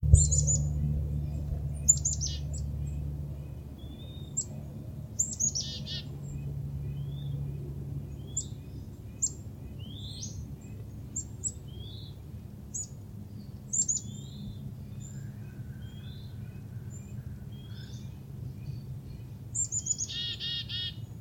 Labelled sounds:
Black-capped Chickadee (Poecile atricapillus)
- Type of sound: song
- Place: Vashon, King County, Washington, United States
- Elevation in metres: 70
- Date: 2018-07-25 08:30